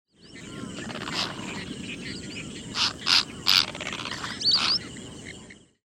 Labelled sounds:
Intermediate Egret (Ardea intermedia)
- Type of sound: call
- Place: Bundala Ramsar Wetland, Sri Lanka
- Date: 2016-03-27 5:45